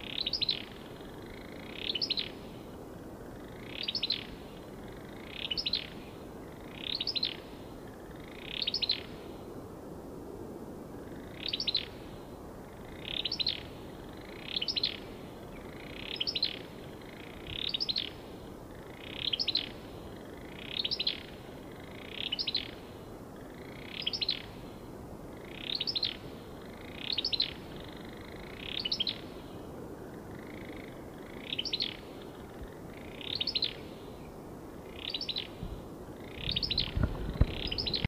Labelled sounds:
Tawny-crowned Pygmy Tyrant (Euscarthmus meloryphus)
- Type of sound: song